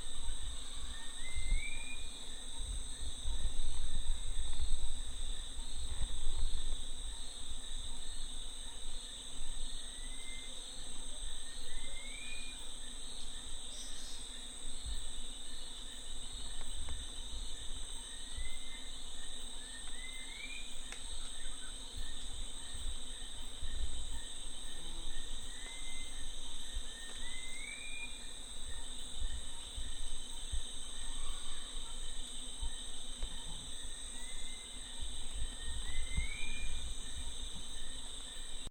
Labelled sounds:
Fraser's Rufous Thrush (Stizorhina fraseri)
- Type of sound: song